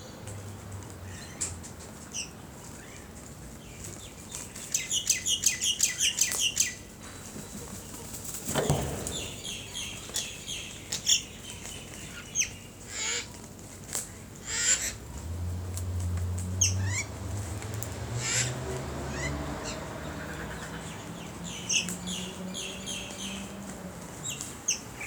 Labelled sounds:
Common Myna (Acridotheres tristis)
- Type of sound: song